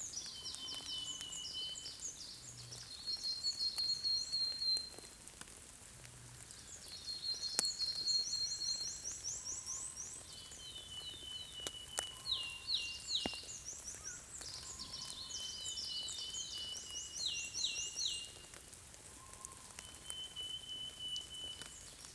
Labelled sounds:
Willow Tit (Poecile montanus)